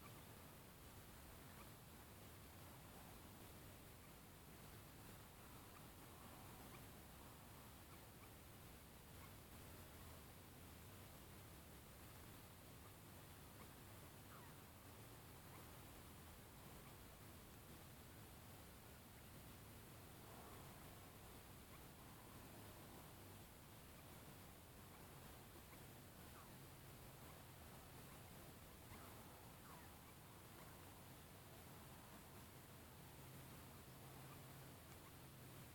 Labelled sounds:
Cream-colored Courser (Cursorius cursor)
- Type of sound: alarm call